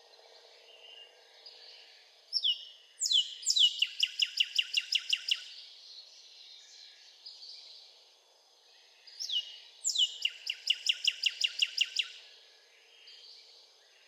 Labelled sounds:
Northern Cardinal (Cardinalis cardinalis)
- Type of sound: song